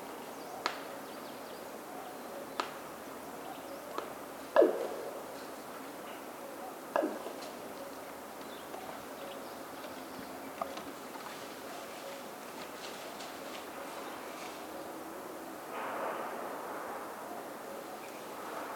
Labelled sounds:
Northern Raven (Corvus corax)
- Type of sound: pair calling and bill snapping